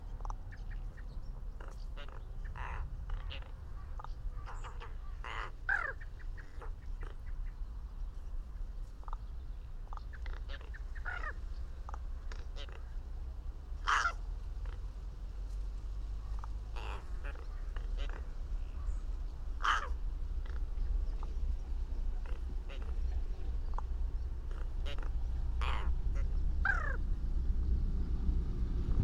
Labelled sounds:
Rook (Corvus frugilegus)
- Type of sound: song
- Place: Ballymoney, Wexford, County Wexford, Ireland
- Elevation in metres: 40
- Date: 2022-08-25 09:00